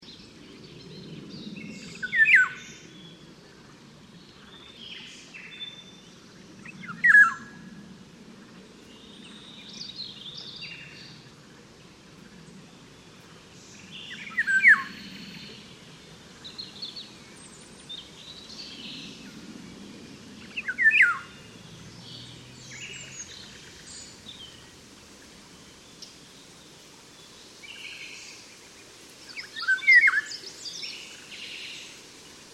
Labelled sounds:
Eurasian Golden Oriole (Oriolus oriolus)
- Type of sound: song
- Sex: male
- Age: adult
- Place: Abrera, El Baix Llobregat, Catalunya, Spain
- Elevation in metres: 100
- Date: 2022-05-08 09:30